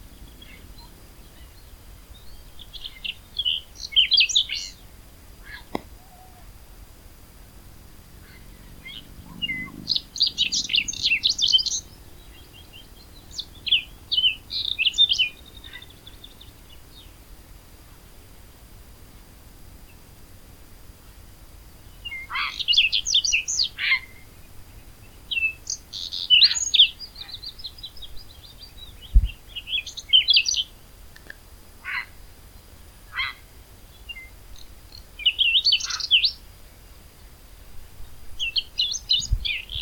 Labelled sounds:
Whinchat (Saxicola rubetra)
- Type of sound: song